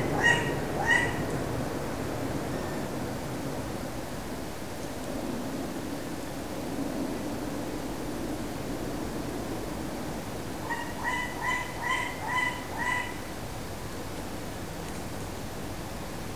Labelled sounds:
Long-eared Owl (Asio otus)
- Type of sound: call